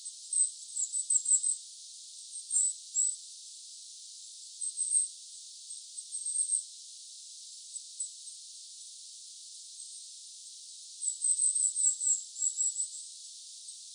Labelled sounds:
Goldcrest (Regulus regulus)
- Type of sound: call